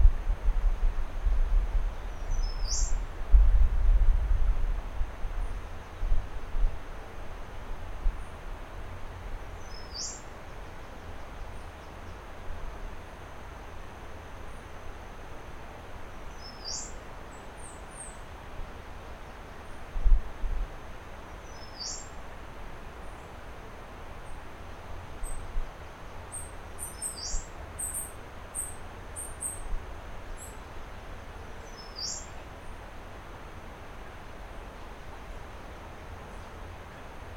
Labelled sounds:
Canebrake Wren (Cantorchilus zeledoni)
- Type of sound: masl approx song